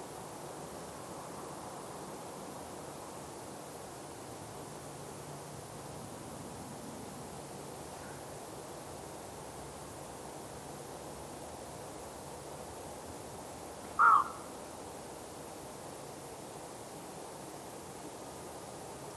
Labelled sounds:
Eurasian Bittern (Botaurus stellaris)
- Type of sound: nocturnal flight call